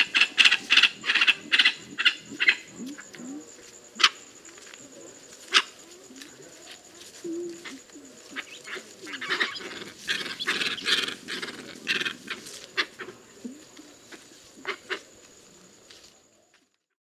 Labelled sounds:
Grey-winged Trumpeter (Psophia crepitans)
- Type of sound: call